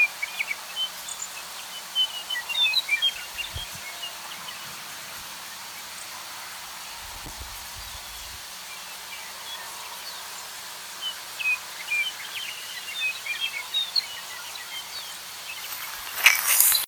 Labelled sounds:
Grasshopper Sparrow (Ammodramus savannarum)